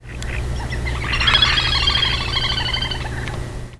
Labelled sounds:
Little Grebe (Tachybaptus ruficollis)
- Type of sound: call
- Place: Donske, Ukraine
- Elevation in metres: 280
- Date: 2018-05-20 08:30